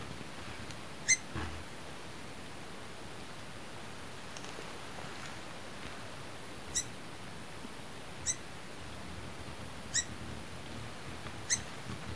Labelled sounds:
Perija Metaltail (Metallura iracunda)
- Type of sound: call, flight call
- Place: Sabana Rubia, Perijá, mpio. Manaure, depto. Cesar, Colombia
- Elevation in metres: 2900
- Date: 2019-11-20 07:48
- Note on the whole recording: A female calling while feedin from a small bush